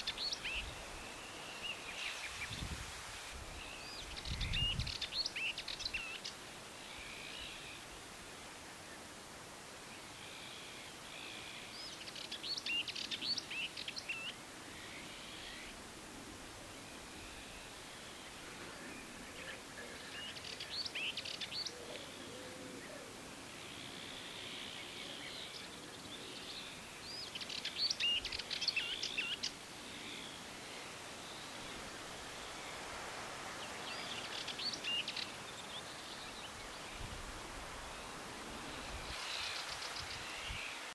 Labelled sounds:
Sardinian Warbler (Curruca melanocephala)